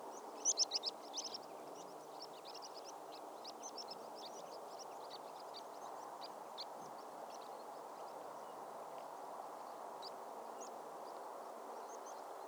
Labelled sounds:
Meadow Pipit (Anthus pratensis)
- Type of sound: call
- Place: Degernäs, Umeå, Västerbottens län, Sweden
- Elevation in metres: 10
- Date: 2018-10-04 12:00